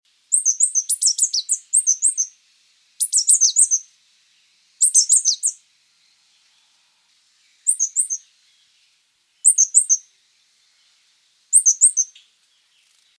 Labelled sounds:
Bicolored Conebill (Conirostrum bicolor)
- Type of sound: call?
- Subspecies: bicolor
- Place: Morrocoy NP, Venezuela
- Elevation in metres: 10
- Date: 2009-02-24